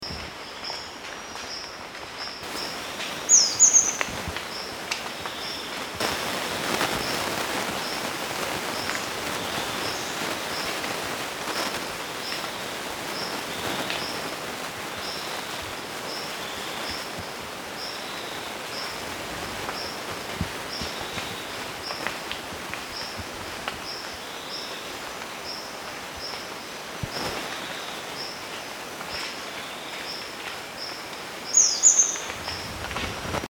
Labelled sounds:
White-throated Manakin (Corapipo gutturalis)
- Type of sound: call
- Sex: male
- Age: adult
- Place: Uiramutã, State of Roraima, Brazil
- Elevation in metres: 1600
- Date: 2019-12-17 07:00